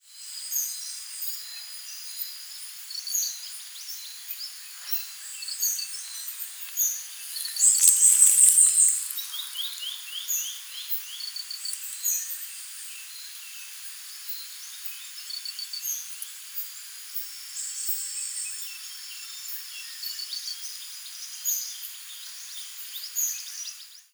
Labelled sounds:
Oriental Dwarf Kingfisher (Ceyx erithaca)
- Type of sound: call
- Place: Nancala, Kabupaten Simeulue, Aceh, Indonesia
- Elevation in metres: 60
- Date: 2017-03-22 09:00